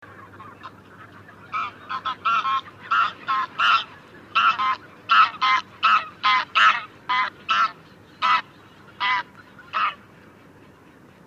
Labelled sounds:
Greylag Goose (Anser anser)
- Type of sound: call
- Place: Weseraue, Windheim, Minden-Lübbecke (near Petershagen), Detmold, Nordrhein-Westfalen, Germany
- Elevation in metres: 30
- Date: 2009-12-28 14:27
- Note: Four birds flying past. Recording Equipment: Telinga Pro7 + Tascam HDP2